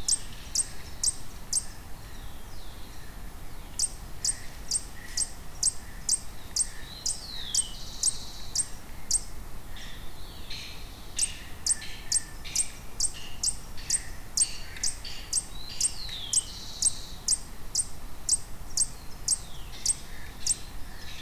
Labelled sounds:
Sparkling Violetear (Colibri coruscans)
- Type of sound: song